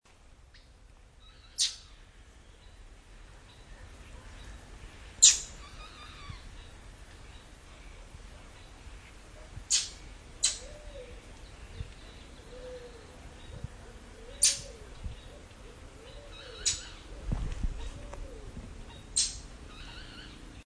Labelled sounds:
Rufous Gnateater (Conopophaga lineata)
- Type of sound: call
- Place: Taquaril - Petrópolis - RJ, Brazil
- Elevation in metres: 1100
- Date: 2006-09-28 10:20